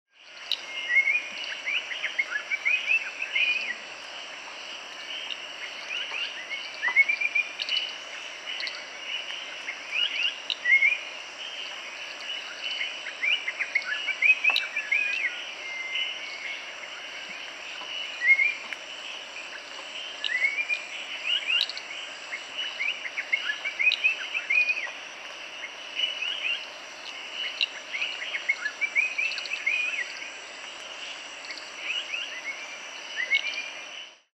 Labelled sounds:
Black-capped Bulbul (Rubigula melanicterus)
- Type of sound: song
- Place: Kudawa area, Sri Lanka
- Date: 2016-04-01 6:00